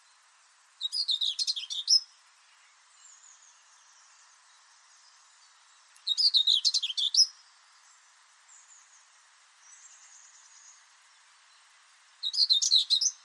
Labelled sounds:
Common Whitethroat (Curruca communis)
- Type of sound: song
- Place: Genneper Parken, Eindhoven, Noord-Brabant, Netherlands
- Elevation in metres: 20
- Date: 2018-08-18 08:05